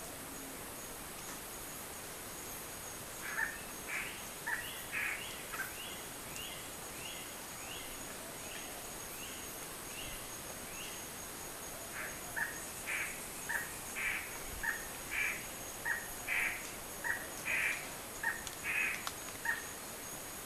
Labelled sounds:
Grey Antbird (Cercomacra cinerascens)
- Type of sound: song